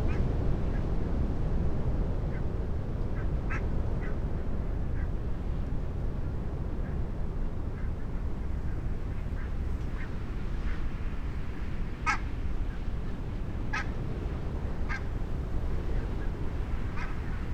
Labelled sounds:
Barnacle Goose (Branta leucopsis)